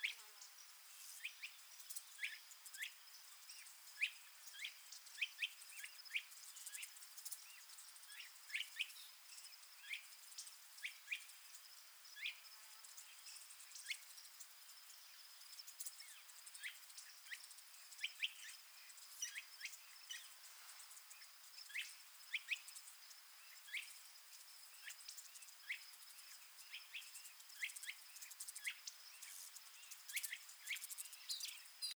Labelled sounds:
Brown-crested Flycatcher (Myiarchus tyrannulus)
- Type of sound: call